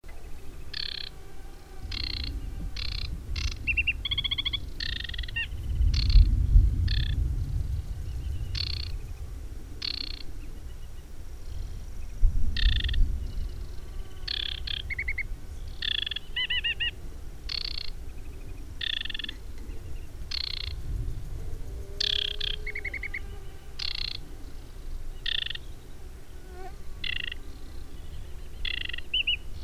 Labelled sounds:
Aquatic Warbler (Acrocephalus paludicola)
- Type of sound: song
- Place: Pond Marshes (Torfowisko Staw), Poland
- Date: 2012-07-04 21:14
- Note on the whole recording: Coming up storm in the background